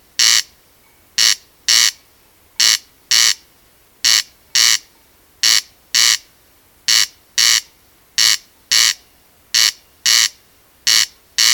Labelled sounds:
Corn Crake (Crex crex)
- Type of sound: song